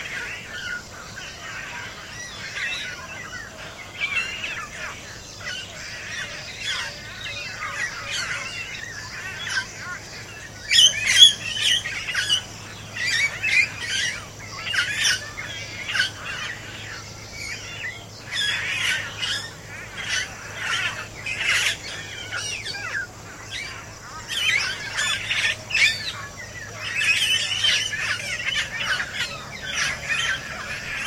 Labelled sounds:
Splendid Starling (Lamprotornis splendidus)